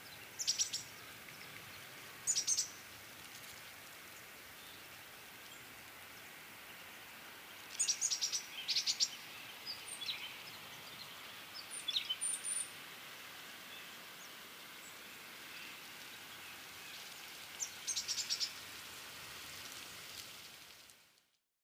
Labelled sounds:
Mountain Chickadee (Poecile gambeli)
- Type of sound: call